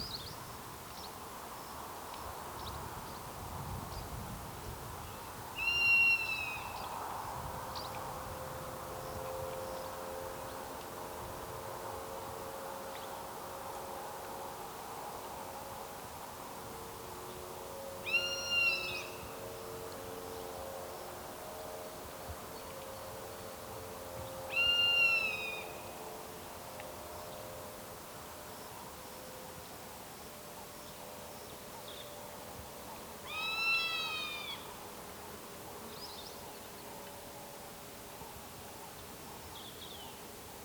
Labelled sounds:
Long-crested Eagle (Lophaetus occipitalis)
- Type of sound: call
- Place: Near Clarens, Free State, South Africa
- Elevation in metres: 1700
- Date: 2018-12-18 08:30
- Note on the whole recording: One of the two birds recorded in XC449486 wailing mournfully as the other bird soars away on a thermal